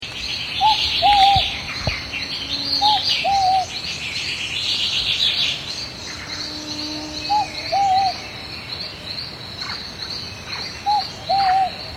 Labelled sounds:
Plumbeous Pigeon (Patagioenas plumbea)
- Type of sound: song
- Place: Serranías Beu & Chepete, Pilón Lajas Biosphere R., La Paz, Bolivia
- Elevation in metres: 750
- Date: 1998-09-13 6:40
- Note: At 1200 - 1300 m